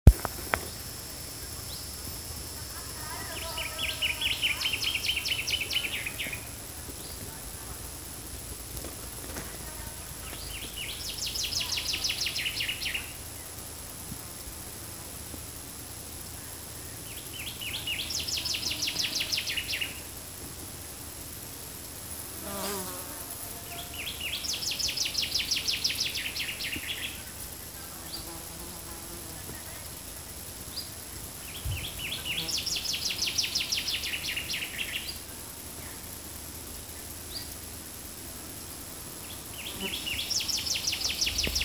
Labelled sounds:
Common Chaffinch (Fringilla coelebs)
- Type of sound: song
- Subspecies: bakeri
- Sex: male
- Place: Gran Canaria (near Tejeda), Las Palmas, Canarias, Spain
- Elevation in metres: 1600
- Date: 2019-05-30 11:30
- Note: Recording not modified. Bird was singing in a pine tree. Variation of the last part of song